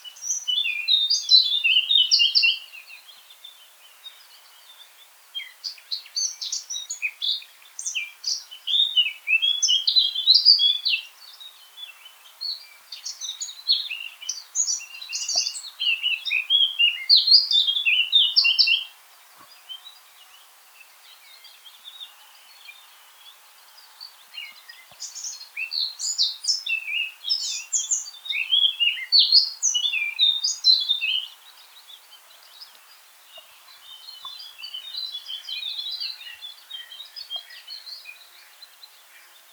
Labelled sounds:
Eurasian Blackcap (Sylvia atricapilla)
- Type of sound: song